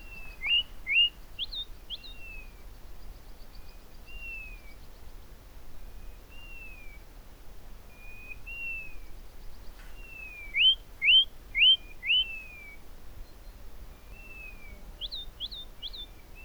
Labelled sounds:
Ring Ouzel (Turdus torquatus)
- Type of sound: song
- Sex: male
- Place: Härjedalen, Jamtland County, Sweden
- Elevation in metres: 1200
- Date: 2023-06-25 07:00